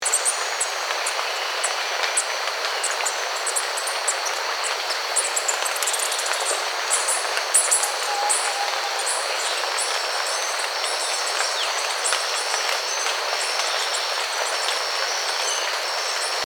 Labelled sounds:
Opal-rumped Tanager (Tangara velia)
- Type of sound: call
- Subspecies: iridina
- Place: Yasuní Research Station, Parque Nacional Yasuní, Orellana, Ecuador
- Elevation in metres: 280
- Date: 2008-01-06 07:30